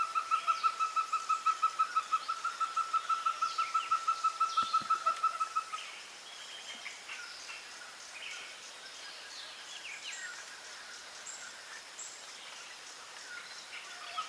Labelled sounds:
Pacific Pygmy Owl (Glaucidium peruanum)
- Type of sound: song